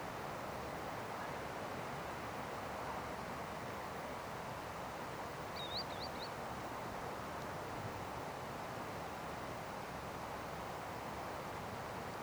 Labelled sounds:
Green Sandpiper (Tringa ochropus)